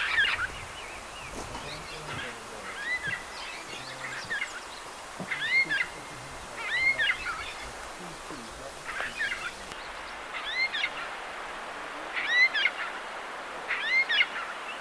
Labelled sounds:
Szechenyi's Monal-Partridge (Tetraophasis szechenyii)
- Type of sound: call